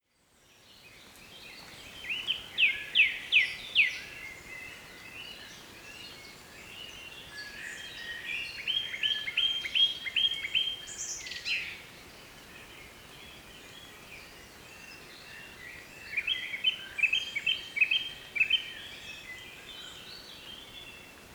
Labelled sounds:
Song Thrush (Turdus philomelos)
- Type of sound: song
- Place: Naturpark Stromberg-Heuchelberg, Baden-Württemberg, Germany
- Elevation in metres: 280
- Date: 2017-06-03 16:06
- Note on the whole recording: Edge of fir forest in mixed forest. Similar element as aberrant singer (XC363745) at 0:01 and 1:37. High-pass filter 400 Hz 6 dB